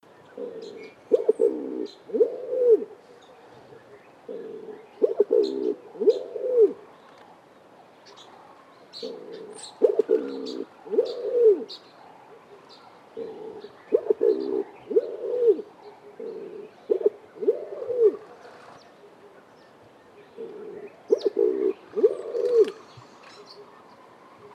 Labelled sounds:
Speckled Pigeon (Columba guinea)
- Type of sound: song
- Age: adult
- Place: Makana Local Municipality (near Grahamstown), Western District, Eastern Cape, South Africa
- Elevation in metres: 600
- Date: 2020-06-13 09:00
- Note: Pigeon heard calling from the rooftop on a house in a suburb in the early morning in winter